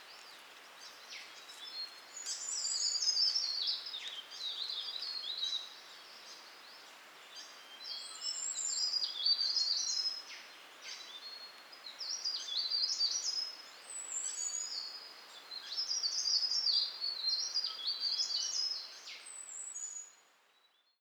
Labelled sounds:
Mountain Leaf Warbler (Phylloscopus trivirgatus)
- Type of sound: song